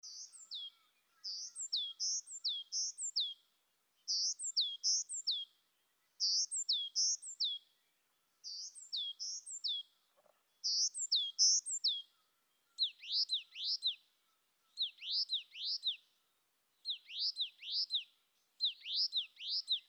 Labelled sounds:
Yellow-bellied Tit (Pardaliparus venustulus)
- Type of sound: song
- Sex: male
- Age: adult
- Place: Hang Zhou Shi, Zhe Jiang Sheng, China
- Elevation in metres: 1000
- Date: 2023-05-03 05:48